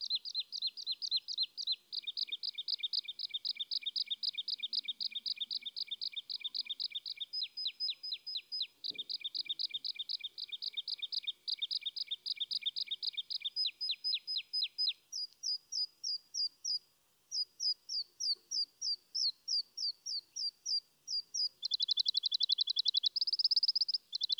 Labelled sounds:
Oriental Skylark (Alauda gulgula)
- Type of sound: song